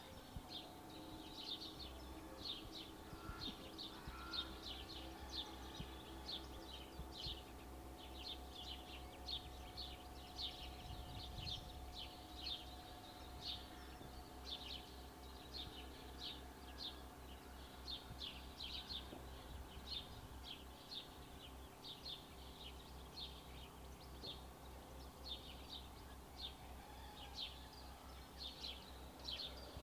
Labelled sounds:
House Sparrow (Passer domesticus)
- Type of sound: call
- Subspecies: domesticus
- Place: Lexmond, Vijfheerenlanden, Zuid-Holland, Netherlands
- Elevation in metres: 0
- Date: 2020-05-17 10:15
- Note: A small flock calling